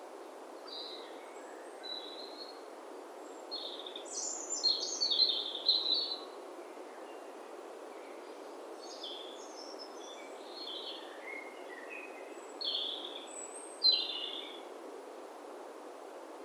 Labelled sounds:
European Robin (Erithacus rubecula)
- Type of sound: song